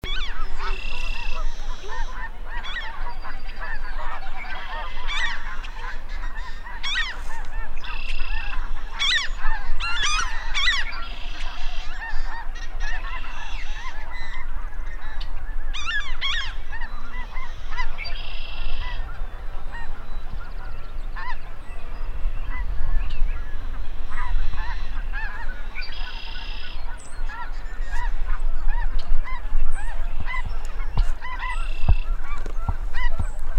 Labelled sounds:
Snow Goose (Anser caerulescens)
- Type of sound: calls in flight
- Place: 3 km south of Fishing Lake, SK, Canada
- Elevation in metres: 3
- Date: 2013-05-16 07:56